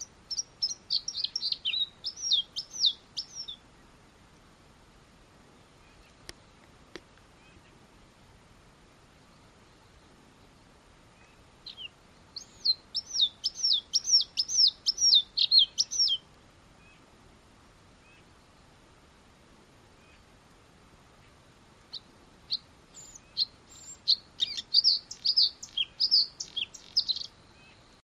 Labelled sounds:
Bluethroat (Luscinia svecica)
- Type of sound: song